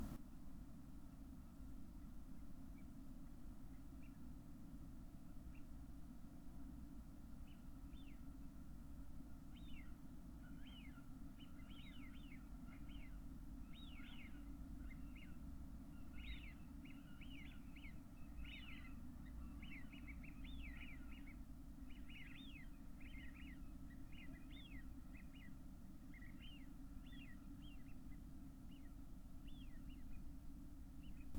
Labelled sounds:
Eurasian Wigeon (Mareca penelope)
- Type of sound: nocturnal flight call
- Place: Soest, Soest, Utrecht, Netherlands
- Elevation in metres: 10
- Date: 2022-03-17 20:30